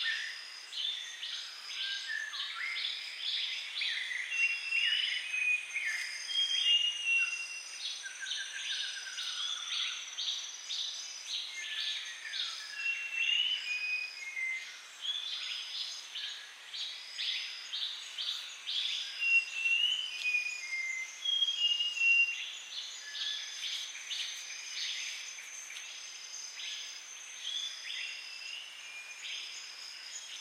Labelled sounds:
Moustached Babbler (Malacopteron magnirostre)